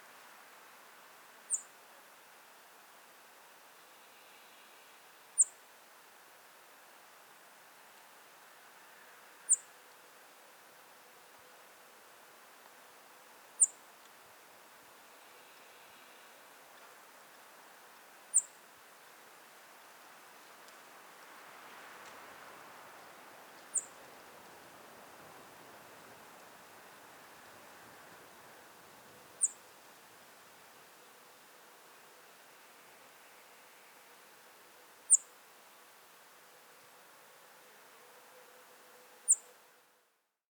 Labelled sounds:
Rock Bunting (Emberiza cia)
- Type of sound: call